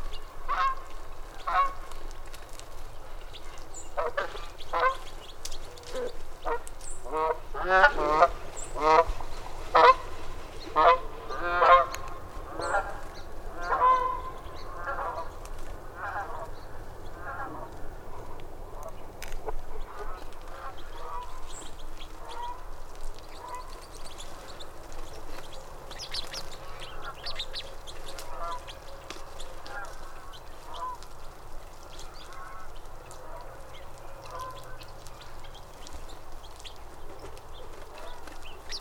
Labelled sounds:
Red Crossbill (Loxia curvirostra)